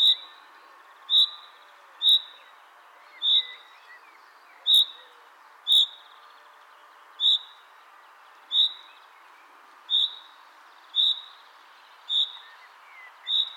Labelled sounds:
Common Chaffinch (Fringilla coelebs)